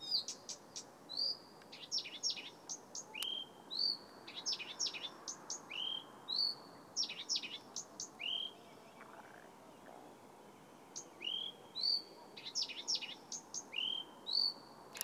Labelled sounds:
Blyth's Reed Warbler (Acrocephalus dumetorum)
- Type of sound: song